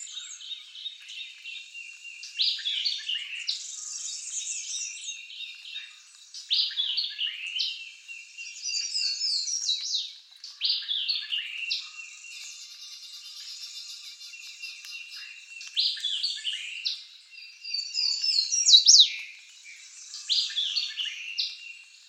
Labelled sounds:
White-eyed Vireo (Vireo griseus)
- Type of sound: dawn song